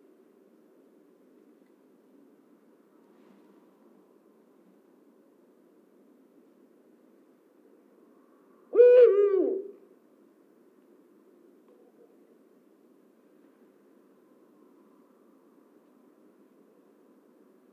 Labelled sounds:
Eurasian Eagle-Owl (Bubo bubo)
- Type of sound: song